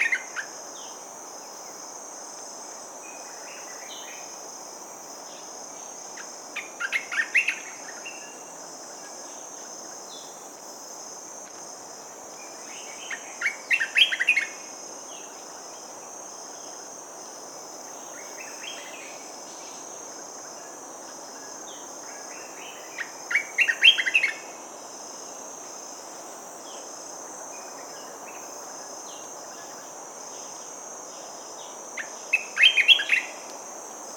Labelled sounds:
Olive-winged Bulbul (Pycnonotus plumosus)
- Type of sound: call